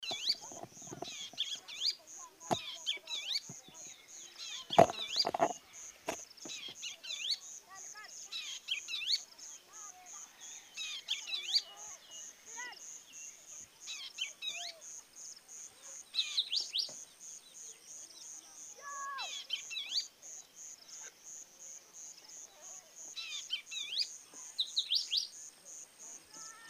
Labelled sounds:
Copper Sunbird (Cinnyris cupreus)
- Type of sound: song
- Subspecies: cupreus
- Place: Katara Lodge, Kichwamba Escarpment, South of Queen Elizabeth NP, Ankole District, Uganda
- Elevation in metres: 1250
- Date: 2010-06-24 20:08